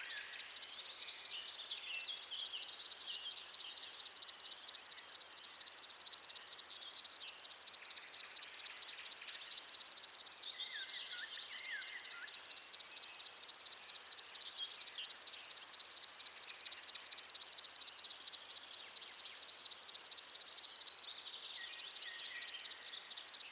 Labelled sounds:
River Warbler (Locustella fluviatilis)
- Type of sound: song